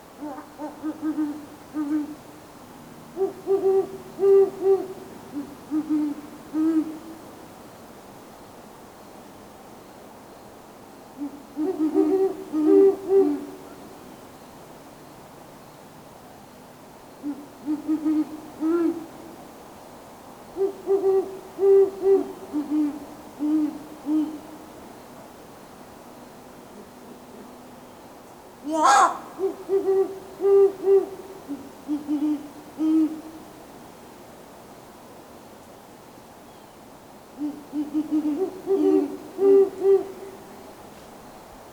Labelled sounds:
Great Horned Owl (Bubo virginianus)